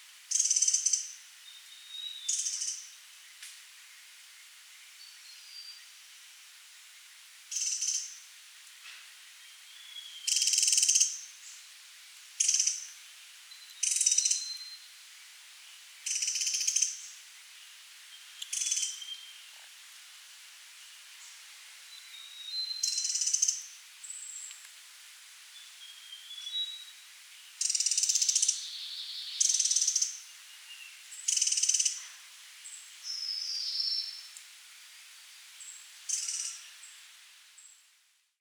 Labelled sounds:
Slaty-bellied Tesia (Tesia olivea)
- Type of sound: call